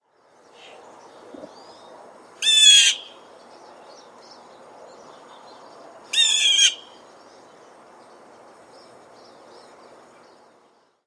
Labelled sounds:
Blue Jay (Cyanocitta cristata)
- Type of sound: call
- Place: Logan, Cache County, Utah, United States
- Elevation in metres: 1400
- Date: 2014-04-15 18:31
- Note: Brief, only two calls. Was calling for a while before I got the microphone set up. Continuing vagrant at this location since November 2013, and the same individual as in XC155439. eBird checklist